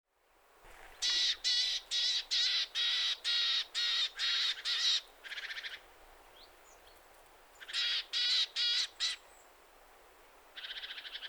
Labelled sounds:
Willow Tit (Poecile montanus)
- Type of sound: call
- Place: Gmina Dzierzgowo, Mława County, mazowieckie, Poland
- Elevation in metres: 160
- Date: 2016-09-20 11:00